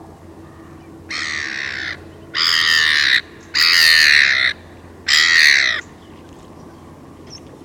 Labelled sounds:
Black-headed Gull (Chroicocephalus ridibundus)
- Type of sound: flight call
- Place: Dragey-Ronthon, Manche, Normandie, France
- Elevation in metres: 10
- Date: 2022-01-13 15:30